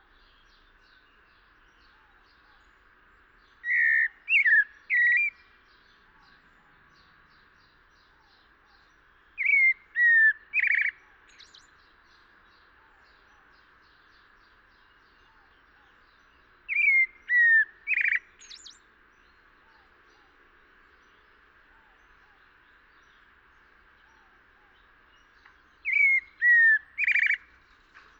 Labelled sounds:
Rufous-backed Thrush (Turdus rufopalliatus)
- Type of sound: song